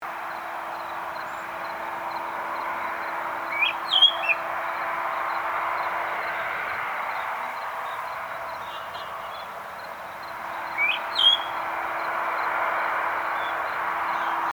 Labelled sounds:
Chiguanco Thrush (Turdus chiguanco)
- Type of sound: song
- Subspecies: anthracinus
- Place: Camarones, Florentino Ameghino, Chubut, Argentina
- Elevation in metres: 10
- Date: 2018-02-03 06:00